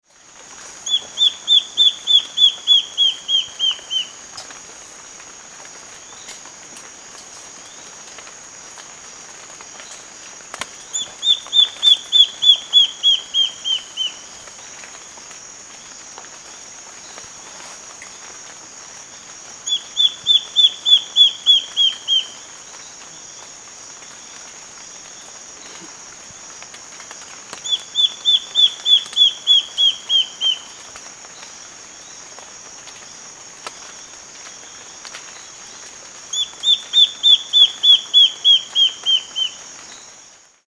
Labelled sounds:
Black-faced Antbird (Myrmoborus myotherinus)
- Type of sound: song
- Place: Pantiacolla Lodge, Madre de Dios, Peru
- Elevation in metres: 450
- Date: 2011-10-09 8:35
- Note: Male after playback. 1 m. off ground in terra firme forest